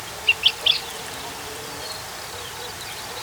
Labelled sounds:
Japanese Quail (Coturnix japonica)
- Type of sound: flight call, nocturnal flight call
- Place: Kabansky District, Buryatiya Republits, Russian Federation
- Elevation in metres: 460
- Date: 2019-06-22 05:00